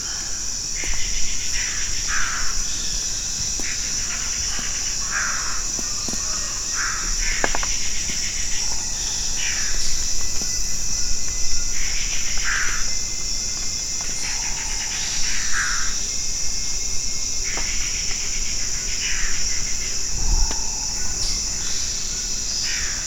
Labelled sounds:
Black Antbird (Cercomacroides serva)
- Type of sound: call
- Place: Los Amigos research station, Peru
- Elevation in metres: 350
- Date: 2007-11-20 08:00
- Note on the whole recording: After playback of calls. Habitat: Bamboo. Weather: Warm, cloudy. Perch height: 1m. Distance to observer: 6m. Id-ed by: Voice+sight. Sex of main vocalizer: M. Number vocalizing: 2 to 3